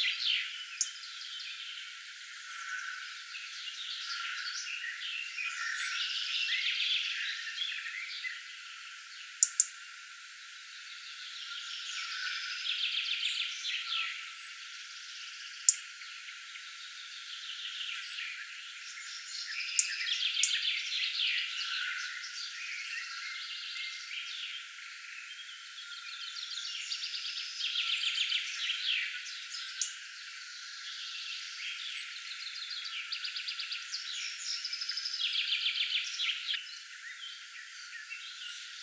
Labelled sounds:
European Robin (Erithacus rubecula)
- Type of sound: alarm call